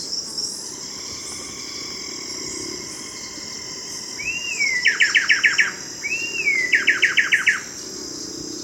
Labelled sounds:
Coraya Wren (Pheugopedius coraya)
- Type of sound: song
- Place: San Lorenzo, Loreto, Peru
- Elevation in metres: 160
- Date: 2022-11-05 08:30